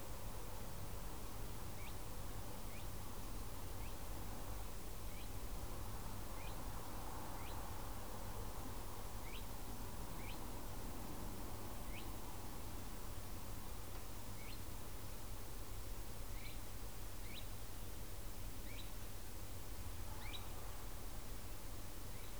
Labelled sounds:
Kentish Plover (Charadrius alexandrinus)
- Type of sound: nocturnal flight call
- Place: Kerlouan, France
- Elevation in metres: 10
- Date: 2023-05-02 00:30
- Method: in the hand
- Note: Thanks Stan for the ID